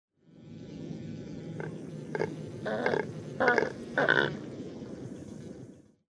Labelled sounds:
Double-crested Cormorant (Nannopterum auritum)
- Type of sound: call
- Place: Biolab Road, Canaveral National Seashore, Brevard County, Florida, United States
- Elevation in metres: 0
- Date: 2013-08-01 12:01